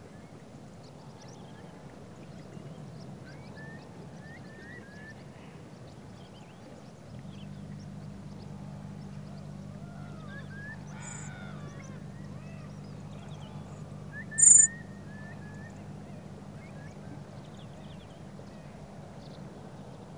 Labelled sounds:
Common Blackbird (Turdus merula)
- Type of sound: flight call